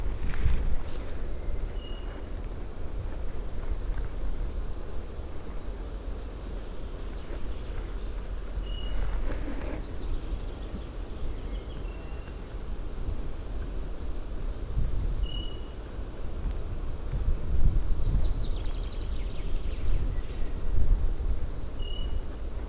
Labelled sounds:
Ortolan Bunting (Emberiza hortulana)
- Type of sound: song
- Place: Gmina Radziłów (near Borawskie-Awissa), grajewski, podlaskie, Poland
- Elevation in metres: 100
- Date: 2017-06-04 12:00